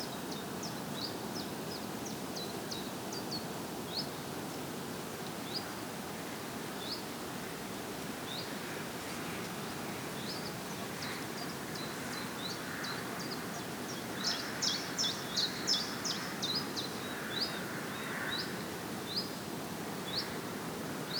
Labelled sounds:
Common Chiffchaff (Phylloscopus collybita)
- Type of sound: song
- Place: Conceição de Tavira, Tavira, Faro, Portugal
- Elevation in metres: 70
- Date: 2019-02-17 09:26